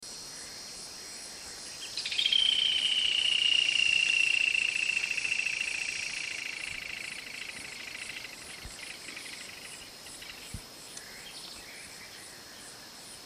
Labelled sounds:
Krattrikse (Laterallus viridis)
- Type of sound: song
- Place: Brazil Aracruz, Espirito Santo, Brazil
- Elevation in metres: 60
- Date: 2013-02-04 11:30